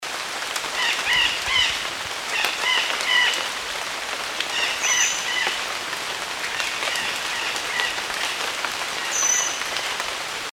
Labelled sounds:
Blue-winged Macaw (Primolius maracana)
- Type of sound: flight call
- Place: Ilha Ipomonga, Curuçá, Pará, Brazil
- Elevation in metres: 0
- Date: 2009-05-30 08:30